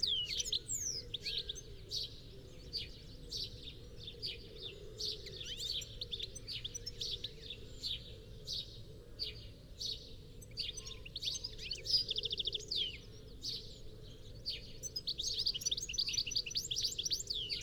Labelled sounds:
European Goldfinch (Carduelis carduelis)
- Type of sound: song